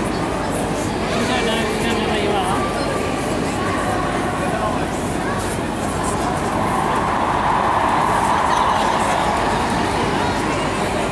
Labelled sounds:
Silver Gull (Chroicocephalus novaehollandiae)
- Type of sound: call